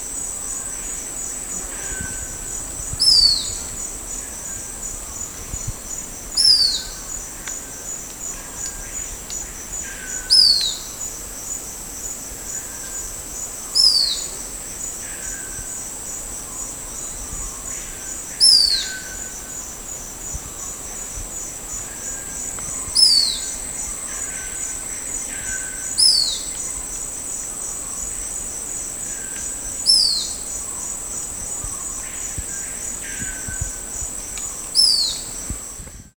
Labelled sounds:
Cinnamon Neopipo (Neopipo cinnamomea)
- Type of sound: Call